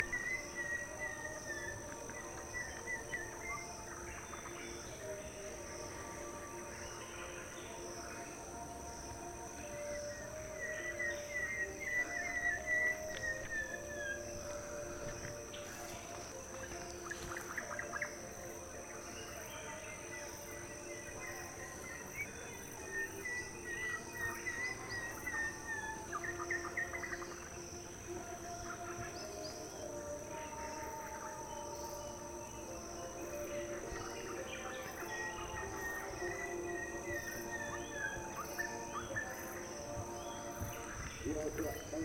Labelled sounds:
Kemp's Longbill (Macrosphenus kempi)
- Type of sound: song
- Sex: male
- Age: adult
- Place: Atewa Range, Ghana
- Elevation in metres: 800
- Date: 2021-12-19 07:00